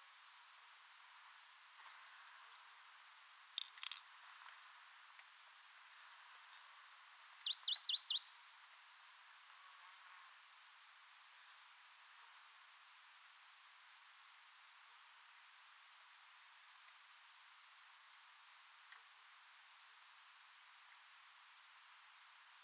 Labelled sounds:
Dusky Warbler (Phylloscopus fuscatus)
- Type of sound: song